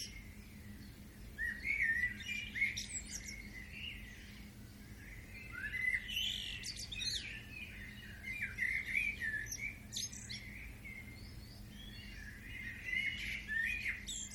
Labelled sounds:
Common Blackbird (Turdus merula)
- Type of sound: song